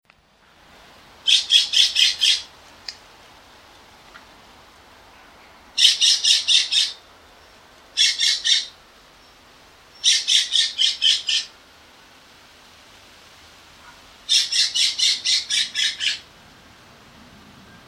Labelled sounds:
California Scrub Jay (Aphelocoma californica)
- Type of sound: call
- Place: 2310 North Wygant Street, North Portland, Multnomah County, Oregon, United States
- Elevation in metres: 60
- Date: 2018-07-08 09:30